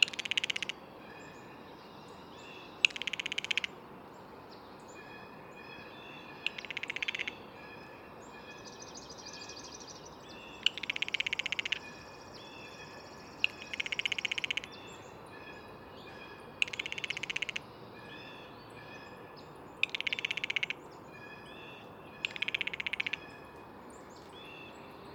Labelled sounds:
Blue Jay (Cyanocitta cristata)
- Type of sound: call